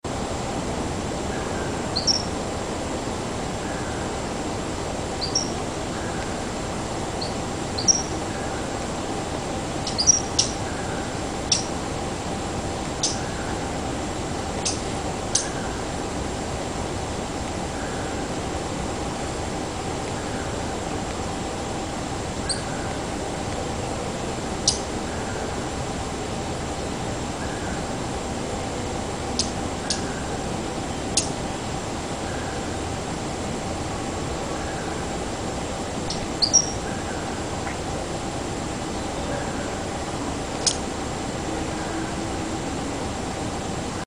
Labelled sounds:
Plain Flowerpecker (Dicaeum minullum)
- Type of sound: call
- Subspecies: uchidai
- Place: Tianshang Shan Hiking Trail, Tucheng City, Taipei County, Taiwan
- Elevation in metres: 350
- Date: 2009-04-09 09:44
- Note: 2 kind of calls given by a pair of foraging birds